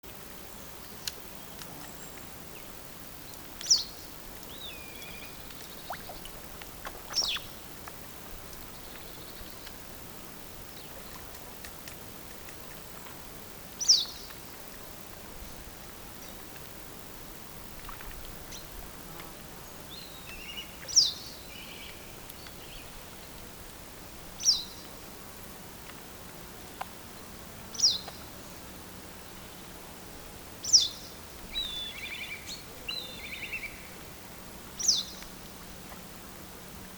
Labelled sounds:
White Wagtail (Motacilla alba)
- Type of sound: call
- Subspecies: alba
- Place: Yurinskiy Rayon, Mari El Republic, Russian Federation
- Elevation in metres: 70
- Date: 2019-08-21 10:30